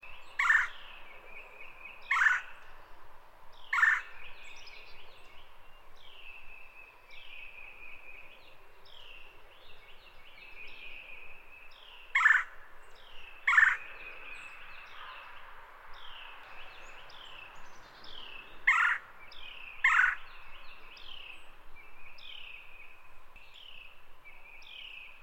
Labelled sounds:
Red-bellied Woodpecker (Melanerpes carolinus)
- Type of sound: call
- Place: Sewanee, Franklin County, Tennessee, United States
- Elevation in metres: 580
- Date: 2008-03-09 17:02
- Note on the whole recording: Calls in vicinity of new partially excavated nest hole. Intervals shortened (30 sec removed from 1 min 30 sec recording)